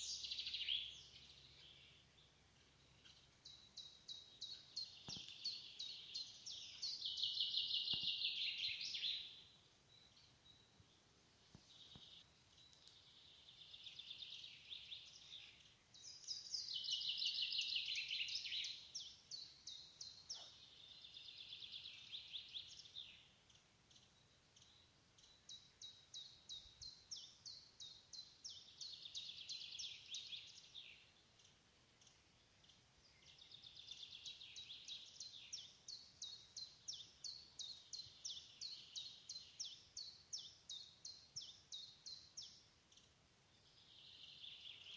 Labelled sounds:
Common Chiffchaff (Phylloscopus collybita)
- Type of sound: song